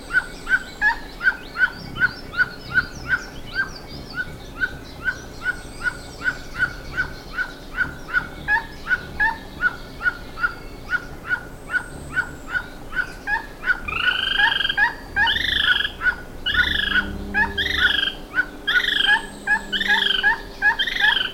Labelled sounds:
Andean Guan (Penelope montagnii)
- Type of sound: call